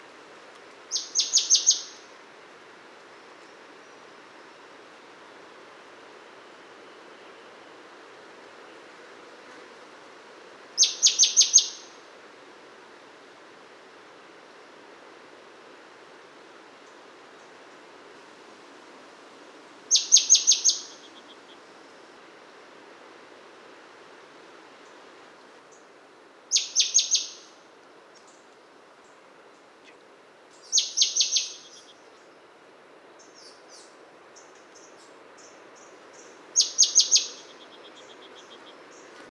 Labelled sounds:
Rufous Scrubbird (Atrichornis rufescens)
- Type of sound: Song